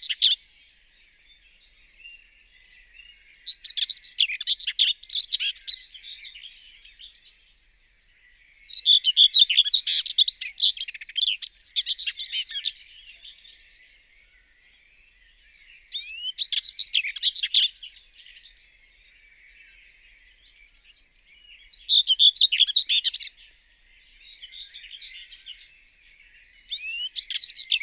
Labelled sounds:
Common Whitethroat (Curruca communis)